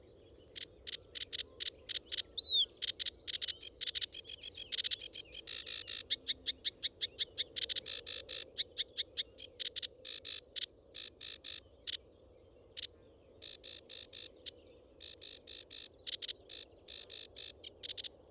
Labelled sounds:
Sedge Warbler (Acrocephalus schoenobaenus)
- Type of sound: song
- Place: Wicken Fen, Cambridgeshire, England, United Kingdom
- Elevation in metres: 0
- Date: 2020-05-20 07:45